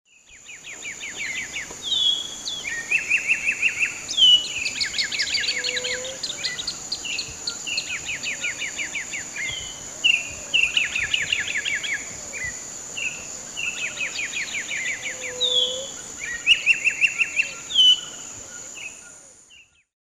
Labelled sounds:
Black-striped Sparrow (Arremonops conirostris)
- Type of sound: song
- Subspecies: pastazae
- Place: Pastaza: Kapawi area, left bank Río Pastaza, Ecuador
- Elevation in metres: 250
- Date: 2001-01-15